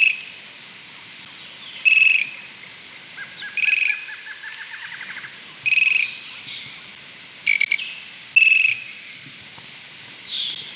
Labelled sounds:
Eared Pygmy Tyrant (Myiornis auricularis)
- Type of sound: song